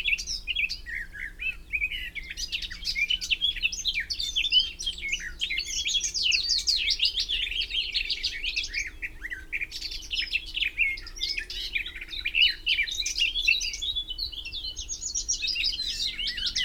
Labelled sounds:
Garden Warbler (Sylvia borin)
- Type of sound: song